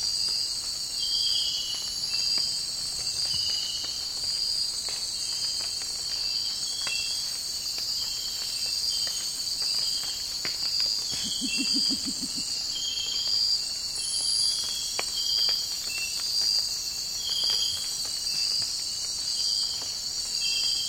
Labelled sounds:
Spectacled Owl (Pulsatrix perspicillata)